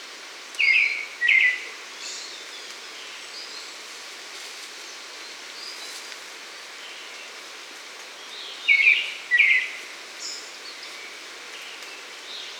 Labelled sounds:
Eyebrowed Thrush (Turdus obscurus)
- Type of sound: song
- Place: Slyudyansky District, Buryatia, Russian Federation
- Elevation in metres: 500
- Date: 2019-06-20 04:00